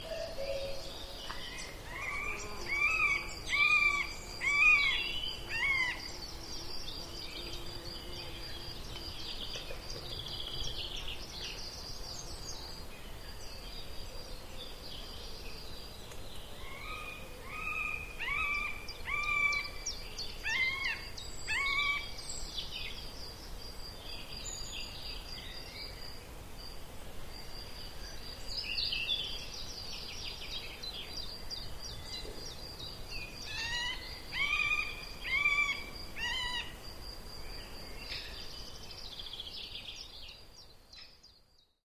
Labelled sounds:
Middle Spotted Woodpecker (Dendrocoptes medius)
- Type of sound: song
- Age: adult
- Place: Arrondissement de Châtellerault (near Berthegon), Vienne, Nouvelle-Aquitaine, France
- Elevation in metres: 80
- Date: 2021-04-28 13:30